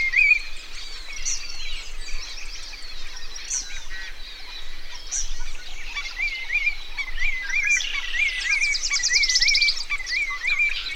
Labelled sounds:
Willet (Tringa semipalmata)